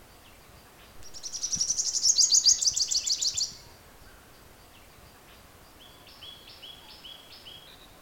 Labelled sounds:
Purple Sunbird (Cinnyris asiaticus)
- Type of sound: song
- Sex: male
- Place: Sabsadao Station, Thablan National Park, Thailand
- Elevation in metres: 280
- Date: 2014-03-11 08:15
- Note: One in low stature secondary forest east of ranger station